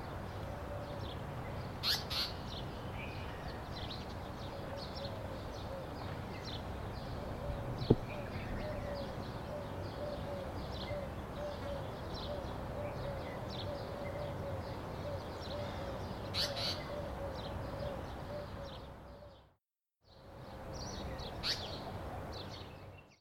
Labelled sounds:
Indian Paradise Flycatcher (Terpsiphone paradisi)
- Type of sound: call